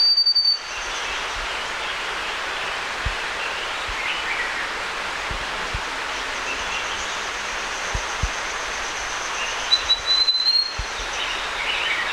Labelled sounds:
Mountain Tailorbird (Phyllergates cucullatus)
- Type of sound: song